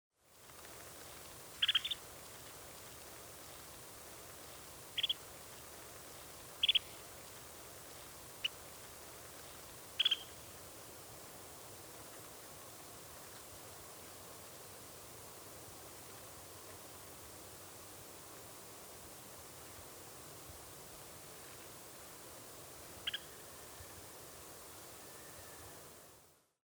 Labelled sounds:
Snow Bunting (Plectrophenax nivalis)
- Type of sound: call
- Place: Forest Road 152 area, off of Gunflint Trail, Superior National Forest (near Grand Marais), Cook County, Minnesota, United States
- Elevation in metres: 550
- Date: 2014-10-27 09:45
- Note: pair of foraging birds on dirt road, probably calling in reaction to my presence